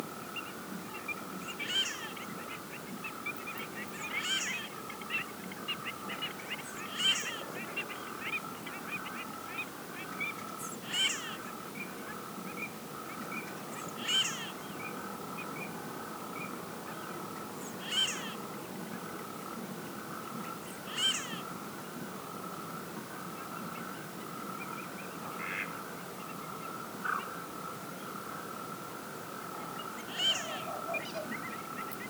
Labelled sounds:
Marbled Duck (Marmaronetta angustirostris)
- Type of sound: call
- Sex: male
- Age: adult
- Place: Laguna de los Juncares, Fuente de Piedra, Spain
- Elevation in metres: 400
- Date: 2022-04-06 20:30
- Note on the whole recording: While swimming, male Marbled Teal makes display calls to a female contracting its neck at the same time. It's rather dark, well after sunset. In the background a Natterjack Toad (Epidalea calamita) chorus can be heard